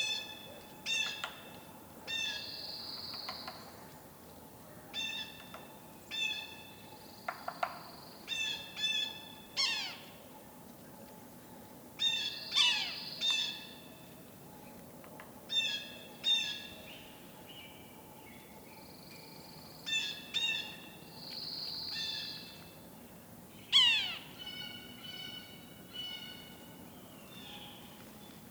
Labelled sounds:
Yellow-bellied Sapsucker (Sphyrapicus varius)